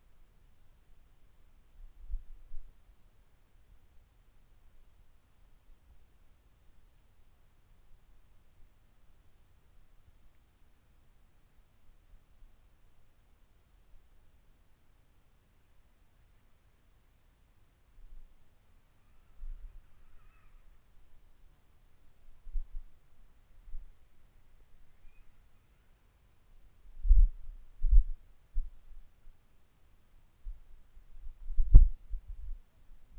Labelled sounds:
Eurasian Treecreeper (Certhia familiaris)
- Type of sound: call
- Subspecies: macrodactyla
- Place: Landry, Savoie, Auvergne-Rhône-Alpes, France
- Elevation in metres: 1920
- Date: 2021-07-21 20:30